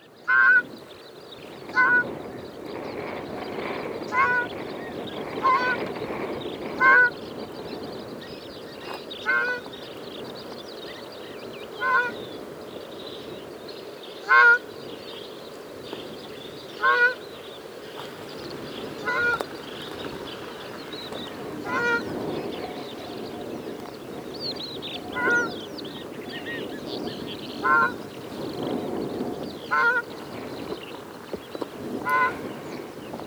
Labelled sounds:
Ruddy Shelduck (Tadorna ferruginea)
- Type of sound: flight call
- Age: adult
- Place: Göksu deltası, Silifke, Mersin, Turkey
- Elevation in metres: 0
- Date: 2023-05-06 08:30